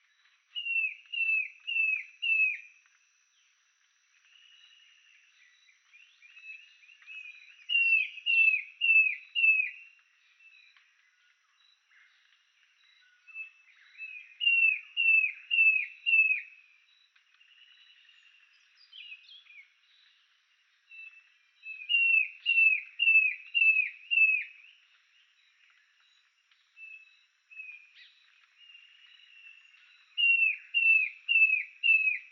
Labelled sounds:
Blue-lored Antbird (Percnostola immaculata)
- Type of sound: song
- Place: San Francisco, Antioquia (Reserva Río Claro), Colombia
- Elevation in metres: 320
- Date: 2017-01-02 08:30